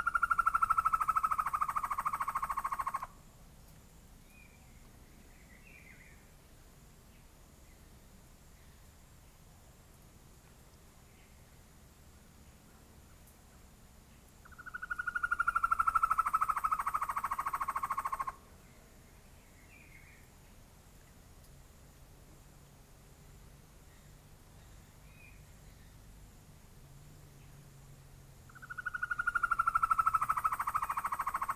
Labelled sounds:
Masked Antpitta (Hylopezus auricularis)
- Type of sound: song